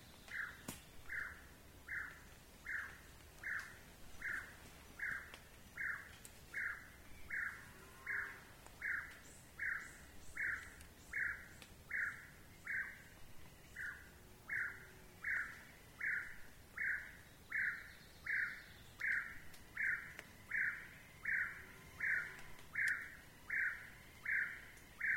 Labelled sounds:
Tawny-breasted Tinamou (Nothocercus julius)
- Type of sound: song